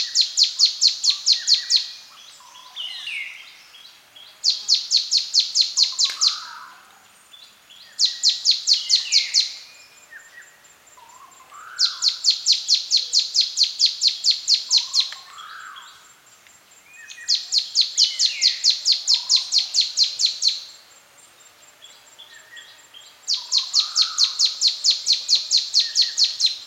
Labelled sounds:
Rufescent Prinia (Prinia rufescens)
- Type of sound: call